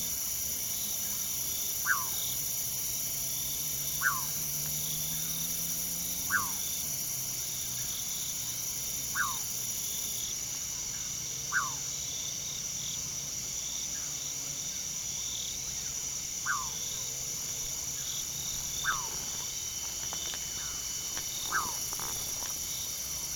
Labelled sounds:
Pauraque (Nyctidromus albicollis)
- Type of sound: call